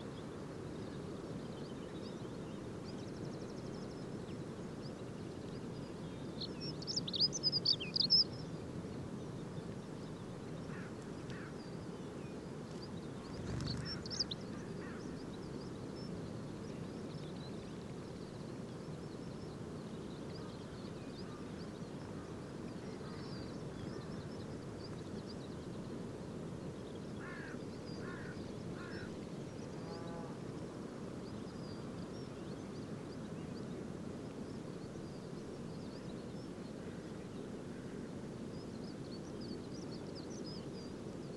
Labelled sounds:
Dunnock (Prunella modularis)
- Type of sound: song